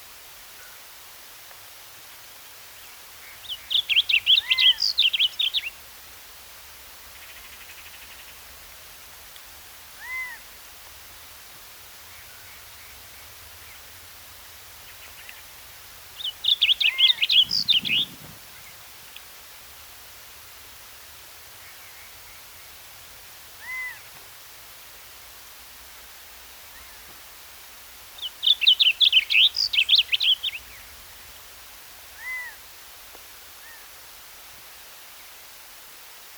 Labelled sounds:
Blue Grosbeak (Passerina caerulea)